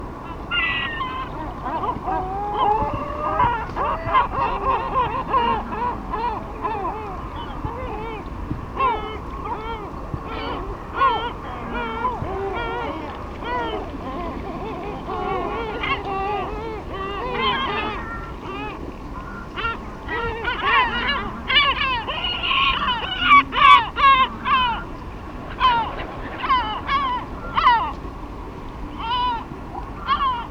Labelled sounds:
Yellow-legged Gull (Larus michahellis)
- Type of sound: call, flight call, song
- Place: Arrondissement de Sarrebourg-Château-Salins (near Tarquimpol), Moselle, Grand Est, France
- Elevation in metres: 220
- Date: 2023-02-11 16:00